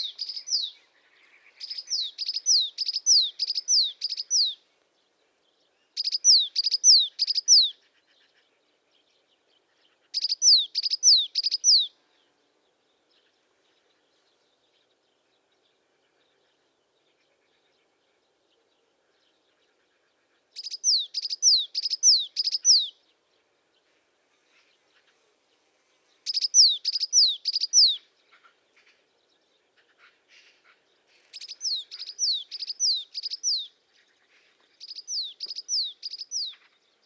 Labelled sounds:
Azure Tit (Cyanistes cyanus)
- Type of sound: song